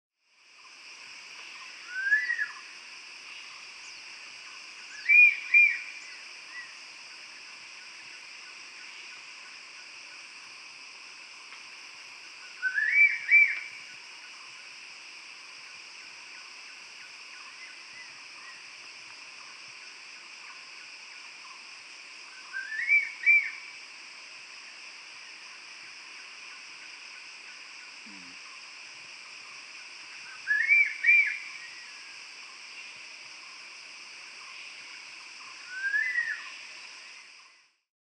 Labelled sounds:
Crested Serpent Eagle (Spilornis cheela)
- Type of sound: call
- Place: Base of new road to Fraser's Hill. The Gap, Pahang, Malaysia
- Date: 2014-05-28 09:45